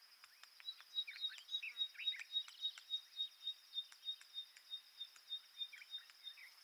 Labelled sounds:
Desert Cisticola (Cisticola aridulus)
- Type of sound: drumming, song
- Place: Satao Elerai, Kajiado County, Kenya
- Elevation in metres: 1500
- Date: 2017-12-26 08:00